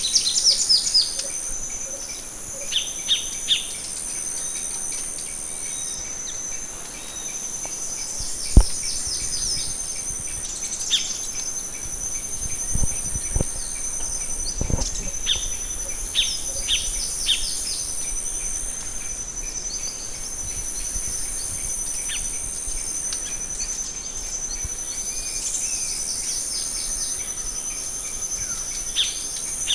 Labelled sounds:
Superb Sunbird (Cinnyris superbus)
- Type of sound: call